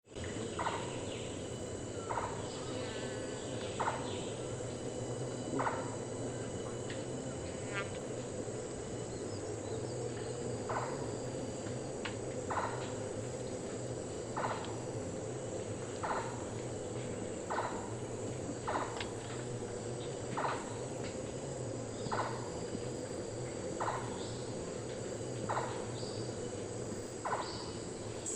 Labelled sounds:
Rufous-bellied Kookaburra (Dacelo gaudichaud)
- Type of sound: call
- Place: Jalan Korea, near Nimbokrang Village, Papua, New Guinea, Indonesia
- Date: 2009-07-14